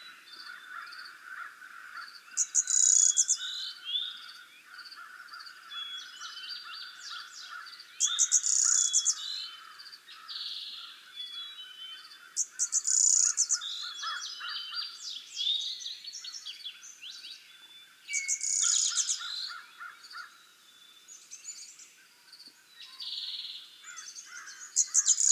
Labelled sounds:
Blue-winged Warbler (Vermivora cyanoptera)
- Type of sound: song